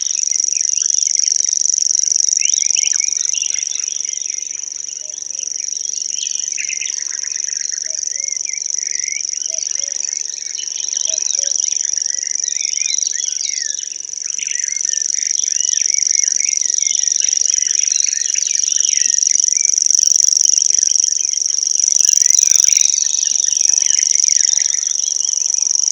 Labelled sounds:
Common Grasshopper Warbler (Locustella naevia)
- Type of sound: song